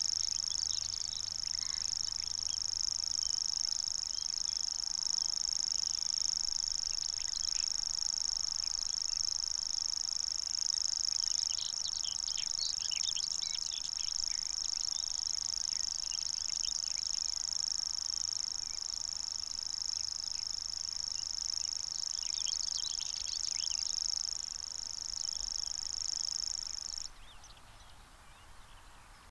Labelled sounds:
Common Grasshopper Warbler (Locustella naevia)
- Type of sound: song